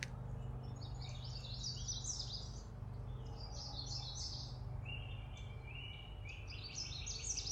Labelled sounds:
Canada Warbler (Cardellina canadensis)
- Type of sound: song
- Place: Maidstone Conservation Area, Canada
- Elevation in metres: 190
- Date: 2020-05-20 06:12